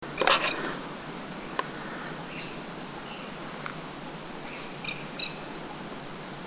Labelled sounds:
Black-capped Parakeet (Pyrrhura rupicola)
- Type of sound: call
- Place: Purus River, Boca do Acre, State of Amazonas, Brazil
- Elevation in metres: 150
- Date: 2016-05-24 06:30
- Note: FCF01746 - Fonoteca Casa da Floresta